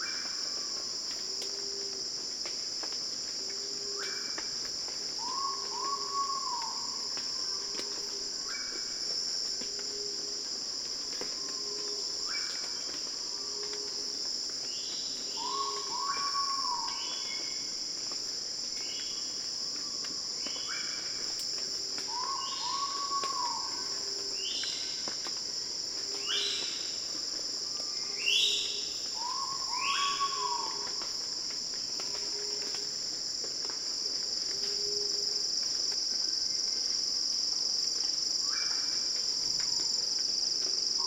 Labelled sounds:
Ivory-breasted Pitta (Pitta maxima)
- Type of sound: song